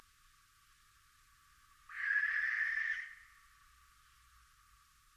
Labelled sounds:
Western Barn Owl (Tyto alba)
- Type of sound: call, nocturnal flight call
- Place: Neu Wulmstorf (Harburg, Niedersachsen), Germany
- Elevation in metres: 10
- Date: 2020-03-20 23:17